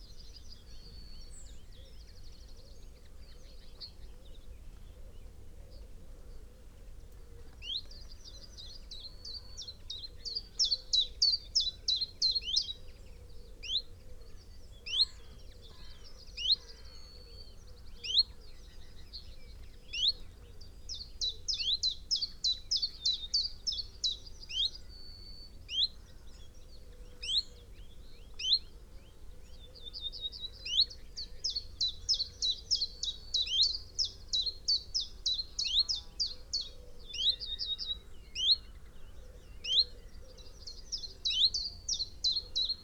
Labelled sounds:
Common Chiffchaff (Phylloscopus collybita)